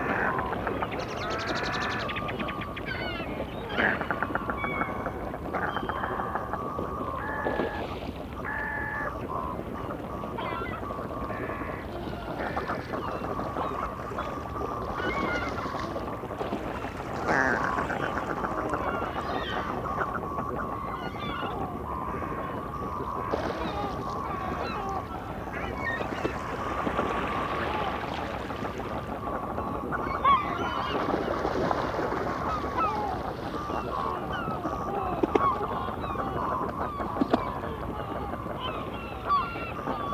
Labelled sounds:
Common Merganser (Mergus merganser)
- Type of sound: call